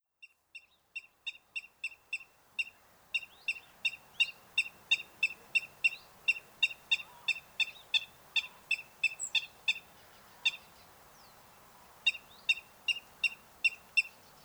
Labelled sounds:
Water Rail (Rallus aquaticus)
- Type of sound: call
- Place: Sentina Natural Regional Reserve, San Benedetto del Tronto, AP, Italy
- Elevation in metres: 0
- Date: 2018-11-13 15:30
- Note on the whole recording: Calling from a balckberry bush, another individual few meters away from the calling bird